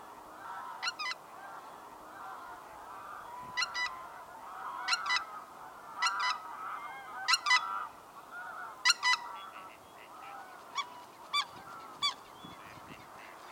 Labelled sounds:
Greater White-fronted Goose (Anser albifrons)
- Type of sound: call
- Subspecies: albifrons
- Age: adult
- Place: Natuurontwikkelingsgebied Willeskop, Oudewater, Utrecht, Netherlands
- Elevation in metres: 0
- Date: 2019-10-19 10:00
- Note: Two types of call given from the ground